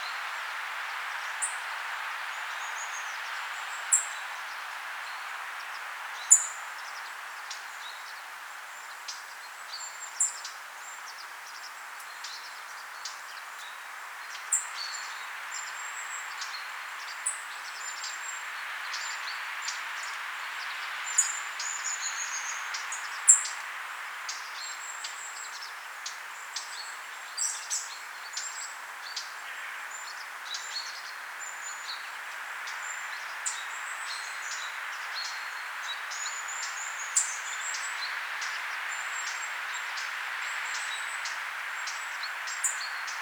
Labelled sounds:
Song Thrush (Turdus philomelos)
- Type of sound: flight call